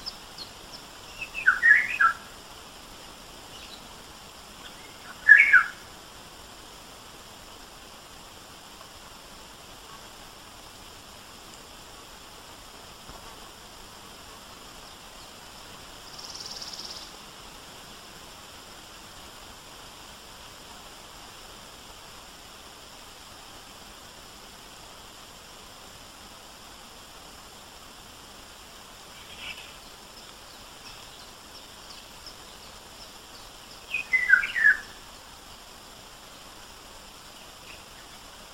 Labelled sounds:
Eurasian Golden Oriole (Oriolus oriolus)
- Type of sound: song